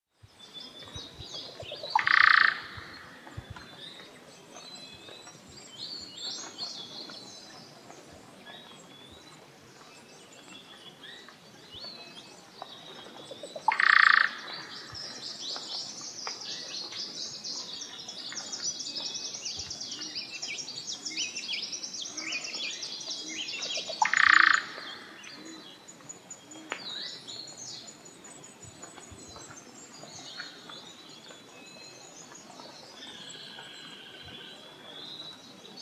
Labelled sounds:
Dusky-green Oropendola (Psarocolius atrovirens)
- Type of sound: song
- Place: Villa Rica-Oxapampa road, Pasco, Peru
- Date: 2008-08-03 06:45
- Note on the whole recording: ID certainty 100%. (Archiv. tape 536 side A track 87 seq. A)